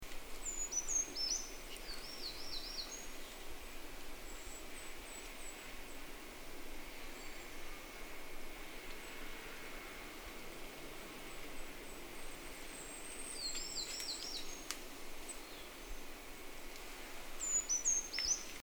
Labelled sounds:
Brown Creeper (Certhia americana)
- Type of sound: song
- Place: Sharp Rd, Tofino, British Columbia, Canada
- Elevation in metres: 10
- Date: 2014-05-01 11:30